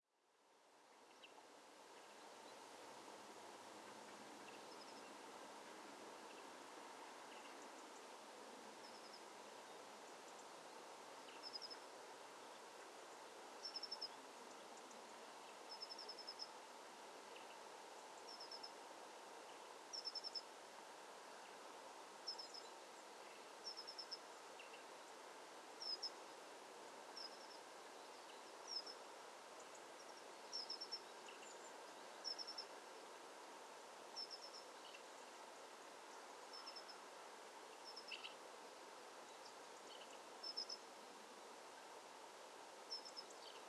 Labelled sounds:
Dunnock (Prunella modularis)
- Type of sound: call, flight call
- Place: Landsort, Nynäshamn Municipality, Stockholms län, Sweden
- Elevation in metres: 10
- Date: 2023-11-09 09:00
- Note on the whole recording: Calls from diurnal migrant on passage